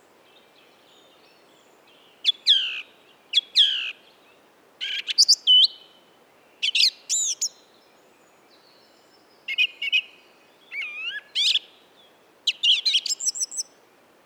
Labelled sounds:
Song Thrush (Turdus philomelos)
- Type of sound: song